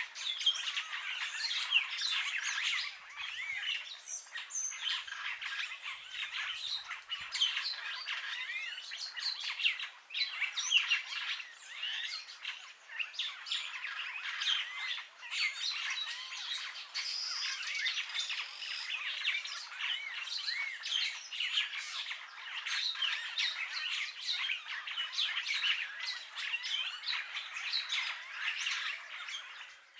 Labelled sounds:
Purple Starling (Lamprotornis purpureus)
- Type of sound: call